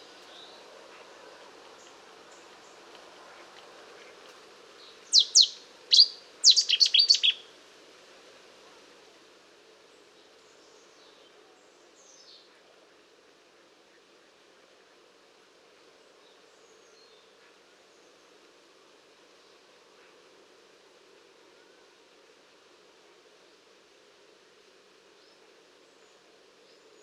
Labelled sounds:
Cetti's Warbler (Cettia cetti)
- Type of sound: song